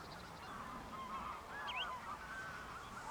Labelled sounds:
Spotted Redshank (Tringa erythropus)
- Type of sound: flight call
- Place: Wijk bij Duurstede, Wijk bij Duurstede, Utrecht, Netherlands
- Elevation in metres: 4
- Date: 2021-09-26 11:24
- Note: Flight call given during autumn migration. Olympus LS12 with 2 Primo EM 172 mics